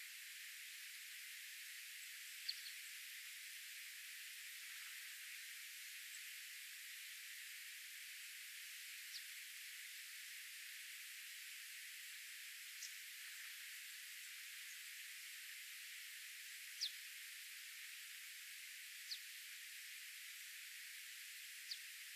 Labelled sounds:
Marsh Tit (Poecile palustris)